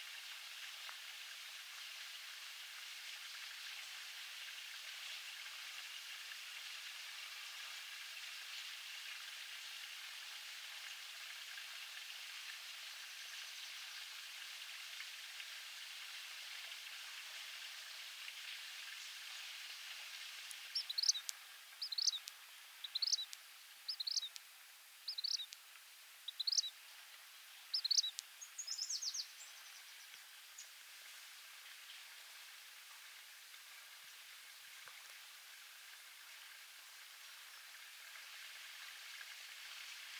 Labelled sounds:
Vermilion Flycatcher (Pyrocephalus obscurus)